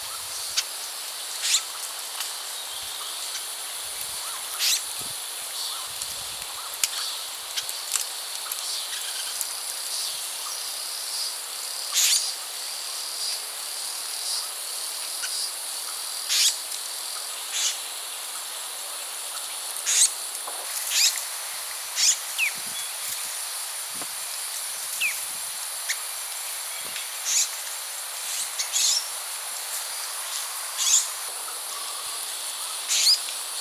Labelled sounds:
Yellow-billed Nuthatch (Sitta solangiae)
- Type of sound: call
- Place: Phường 4 (near Thành phố Đà Lạt), Thành phố Đà Lạt, Lâm Đồng, Vietnam
- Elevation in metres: 1400
- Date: 2018-03-28 14:45
- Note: Two birds foraging in mixed pine-broadleaf forest along track near Suoi Tia